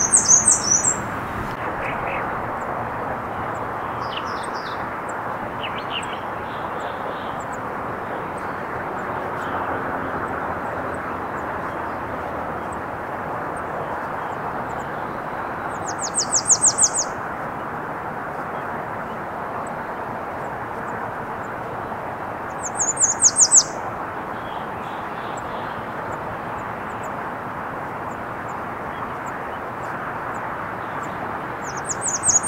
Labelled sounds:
Cape May Warbler (Setophaga tigrina)
- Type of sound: song